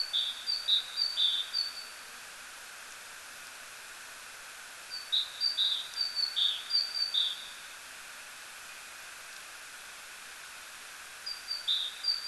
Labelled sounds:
Great Tit (Parus major)